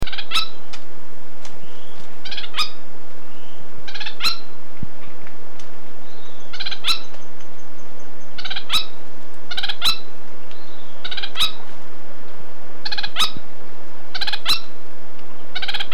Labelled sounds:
Rufous-capped Spinetail (Synallaxis ruficapilla)
- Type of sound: song
- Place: Reserva Ecológica de Guapiaçu, RJ, Brazil
- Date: 2007-06-25 10:30